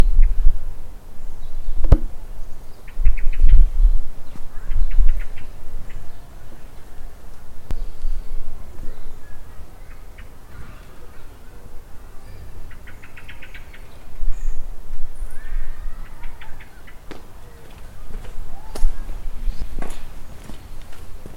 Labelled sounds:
Common Blackbird (Turdus merula)
- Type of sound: alarm call
- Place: Göttingen, Niedersachsen, Germany
- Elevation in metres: 170
- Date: 2017-09-22 15:30